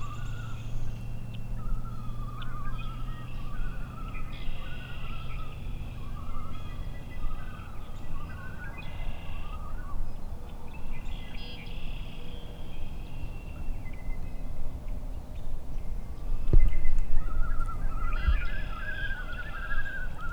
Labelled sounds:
Common Loon (Gavia immer)